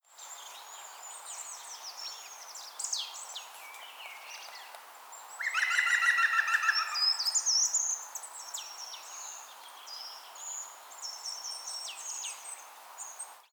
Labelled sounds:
European Green Woodpecker (Picus viridis)
- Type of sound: song
- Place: Groß-Gerau (near Mörfelden-Walldorf), Darmstadt, Hessen, Germany
- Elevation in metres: 110
- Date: 2022-02-13 08:30